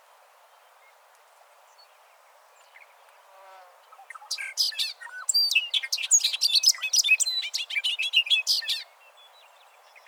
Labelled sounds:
Bobolink (Dolichonyx oryzivorus)
- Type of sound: song